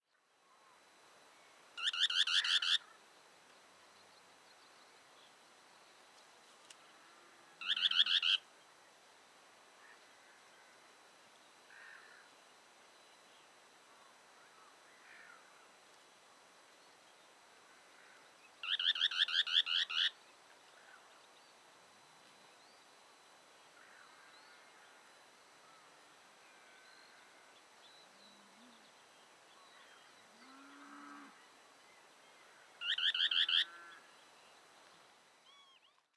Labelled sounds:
Dunlin (Calidris alpina)
- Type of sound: alarm call
- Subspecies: schinzii
- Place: Laheküla, Hiiu County, Estonia
- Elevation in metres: 0
- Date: 2022-06-04 06:00